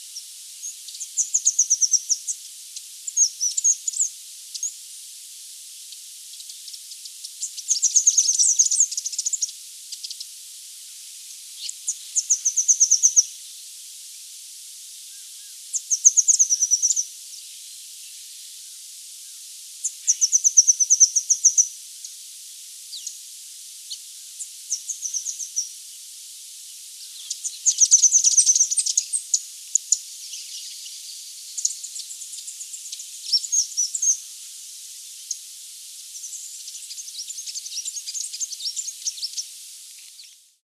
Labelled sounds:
Chestnut-vented Conebill (Conirostrum speciosum)
- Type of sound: song